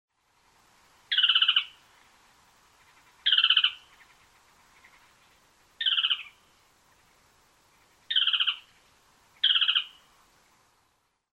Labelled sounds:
Magellanic Tapaculo (Scytalopus magellanicus)
- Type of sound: call
- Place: Parque Nacional Lanin (Termas de Epulaufquen), Neuquen, Argentina
- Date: 2002-01-24